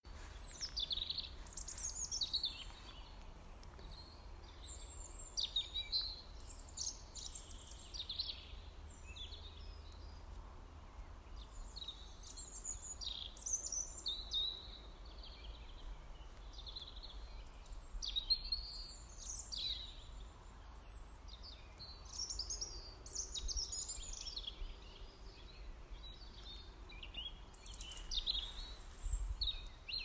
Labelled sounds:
European Robin (Erithacus rubecula)
- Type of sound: song
- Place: Mittelsachsen (near Freiberg), Chemnitz, Sachsen, Germany
- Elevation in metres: 460
- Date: 2020-03-19 16:30
- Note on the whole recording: The robin was seen sitting at a height of about four meters during the recording. The song lasted several minutes until a buzzard drove the bird away from its unaltered perch. At this point the recording also ends. The habitat is a young forest plantation dominated by oaks and birches at the edge of the municipal woods of Freiberg, Saxony